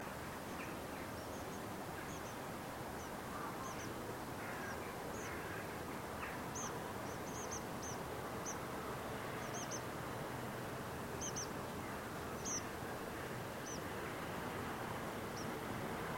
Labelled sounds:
Tree Pipit (Anthus trivialis)
- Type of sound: call, flight call
- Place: Driel, Overbetuwe, Gelderland, Netherlands
- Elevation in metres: 10
- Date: 2018-09-01 06:30